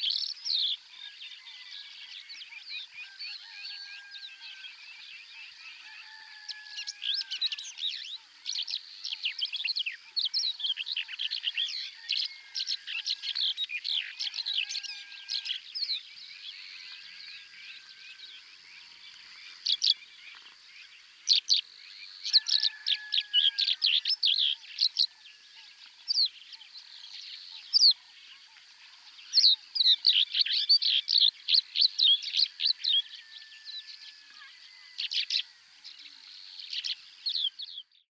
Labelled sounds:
Somali Short-toed Lark (Alaudala somalica)